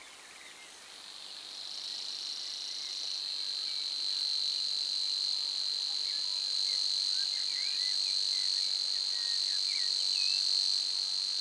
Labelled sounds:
Savi's Warbler (Locustella luscinioides)